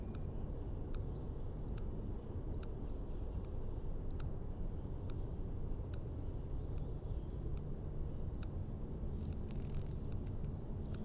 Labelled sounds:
Blue-throated Mountaingem (Lampornis clemenciae)
- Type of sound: song
- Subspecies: clemenciae
- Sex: male
- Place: Lomas de Bezares Miguel Hidalgo Mexico city, Mexico
- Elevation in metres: 2500
- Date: 2016-05-01 07:00